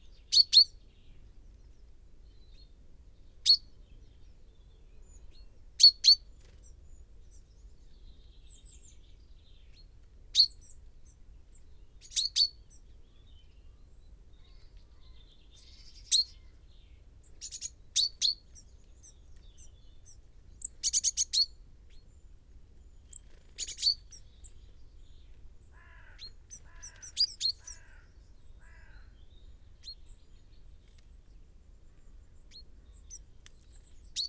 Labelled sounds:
Common Chaffinch (Fringilla coelebs)
- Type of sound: call